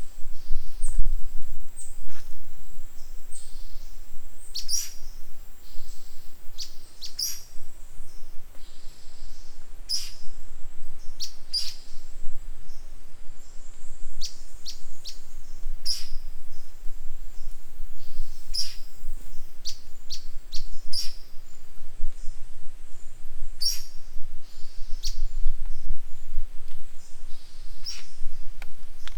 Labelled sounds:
Plain-brown Woodcreeper (Dendrocincla fuliginosa)
- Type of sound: song